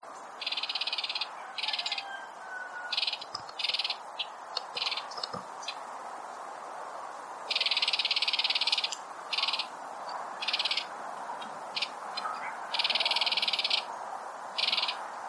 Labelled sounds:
Hooded Oriole (Icterus cucullatus)
- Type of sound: call
- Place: Big Morongo Canyon Preserve, Morongo Valley, San Bernardino County, CA, United States
- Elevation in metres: 750
- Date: 2019-08-22 06:45